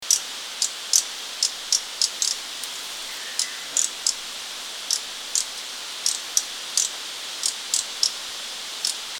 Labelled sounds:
Cinnamon Hummingbird (Amazilia rutila)
- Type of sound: call
- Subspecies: rutila
- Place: La Bajada, San Blas, Nayarit, Mexico
- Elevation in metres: 280
- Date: 2015-04-08 11:19
- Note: calls whilst feeding